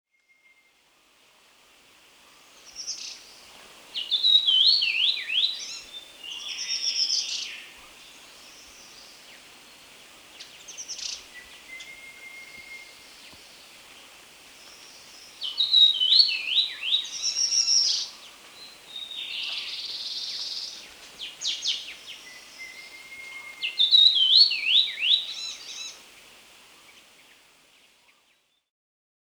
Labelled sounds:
Mountain Fulvetta (Alcippe peracensis)
- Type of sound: song
- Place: Mount Lang Bian, Vietnam
- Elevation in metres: 2000